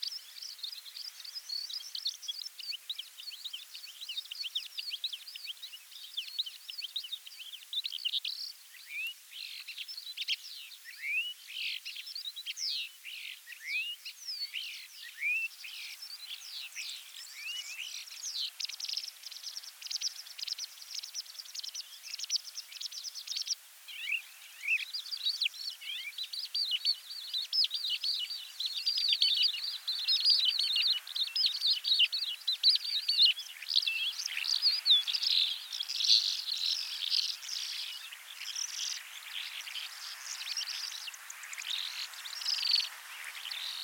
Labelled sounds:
Calandra Lark (Melanocorypha calandra)